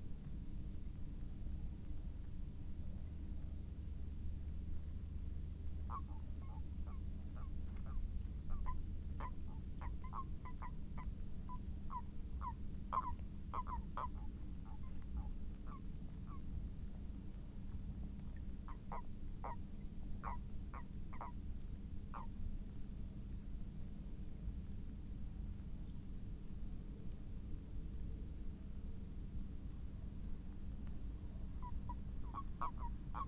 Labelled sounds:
Common Toad (Bufo bufo)
- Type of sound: advertisement call